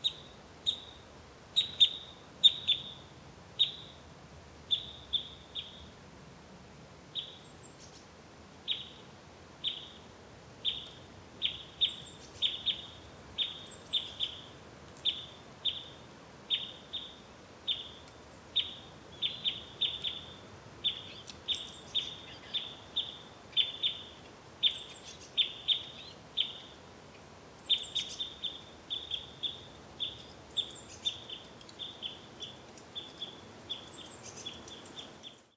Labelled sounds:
Parrot Crossbill (Loxia pytyopsittacus)
- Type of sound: flight call